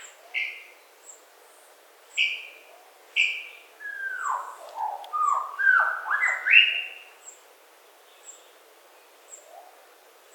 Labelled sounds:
Albert's Lyrebird (Menura alberti)
- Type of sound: song